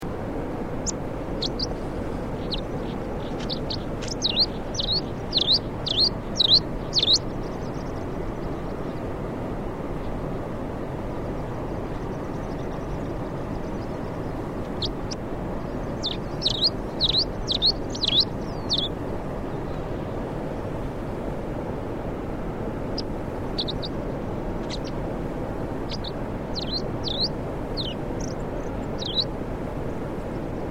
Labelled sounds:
Peruvian Sierra Finch (Phrygilus punensis)
- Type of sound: call, song
- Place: Obrajes, 40 minutes downstream from Pelechuco, La Paz, Bolivia
- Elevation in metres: 3300
- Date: 1994-01-11 8:30
- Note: Certainty: 99%. An imm. or female. In the glaring sun